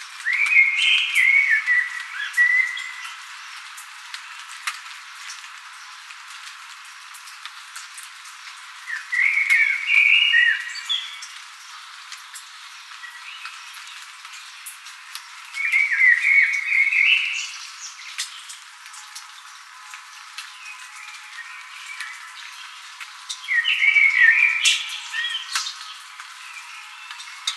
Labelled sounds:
Common Blackbird (Turdus merula)
- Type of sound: song